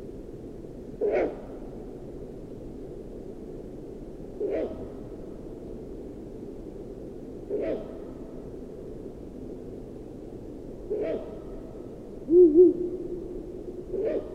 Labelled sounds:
Ural Owl (Strix uralensis)